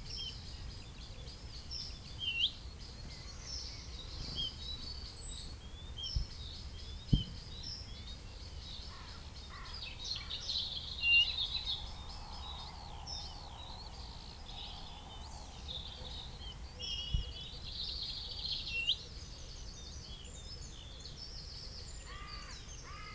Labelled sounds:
Willow Warbler (Phylloscopus trochilus)